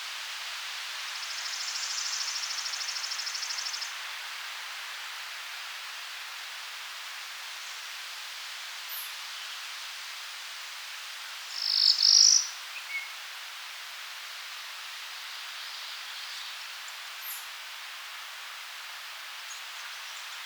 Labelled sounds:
Cerulean Warbler (Setophaga cerulea)
- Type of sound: song